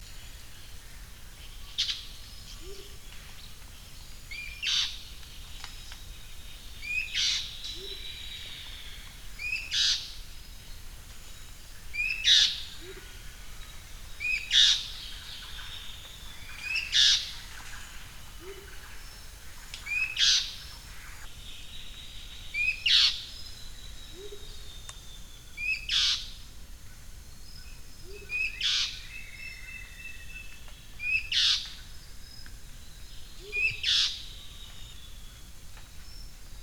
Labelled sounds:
Spix's Warbling Antbird (Hypocnemis striata)
- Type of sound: call
- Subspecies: striata
- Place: Rio Cristalino Jungle Lodge, Mato Grosso, Brazil
- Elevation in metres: 200
- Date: 2005-07-25 06:30
- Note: ID certainty 90%. (Archiv. tape 375 side A track 10 seq. C)